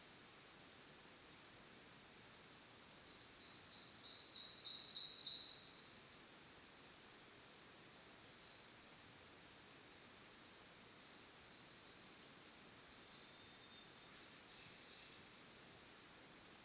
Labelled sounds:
Rufous Scrubbird (Atrichornis rufescens)
- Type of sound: song